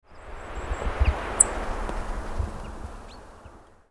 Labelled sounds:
Song Thrush (Turdus philomelos)
- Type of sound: flight call
- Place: Friedhof der Namenlosen, Duene, Heligoland, Schleswig-Holstein, Germany
- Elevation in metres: 1
- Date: 2012-10-18 08:20
- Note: Migrant bird flying out of dense sea buckthorn. Recording equipment: Sennheiser ME67, sound devices 702